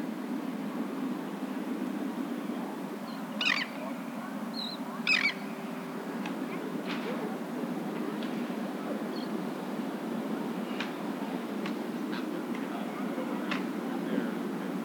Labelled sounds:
Elegant Tern (Thalasseus elegans)
- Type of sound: call